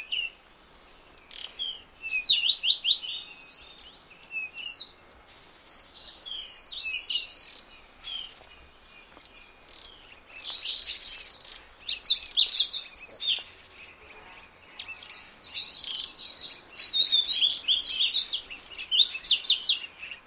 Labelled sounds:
Black-browed Bushtit (Aegithalos bonvaloti)
- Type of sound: call